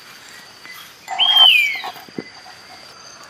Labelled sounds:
Grey-lined Hawk (Buteo nitidus)
- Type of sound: song
- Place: Reserva do Setor Sítio de Recreio Caraíbas-Goiânia, Goiás, Brazil
- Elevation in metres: 750
- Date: 2020-04-23 7:53